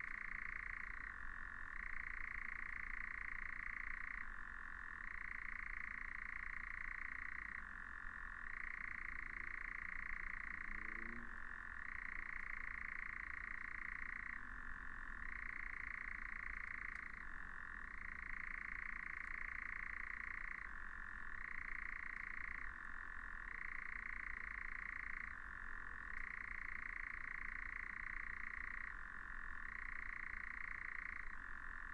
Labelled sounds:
European Nightjar (Caprimulgus europaeus)